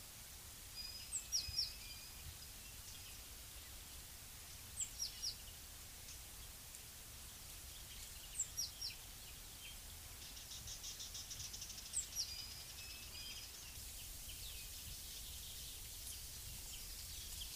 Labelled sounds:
Great Tit (Parus major)
- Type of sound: call